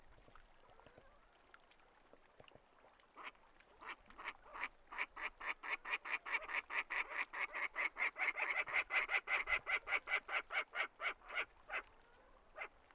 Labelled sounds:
Black-faced Sheathbill (Chionis minor)
- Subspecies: minor
- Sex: female, male
- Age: adult
- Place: Ile Haute, France
- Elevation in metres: 0
- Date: 2020-11-30 17:00
- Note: communication d'un couple de Chionis à l'envol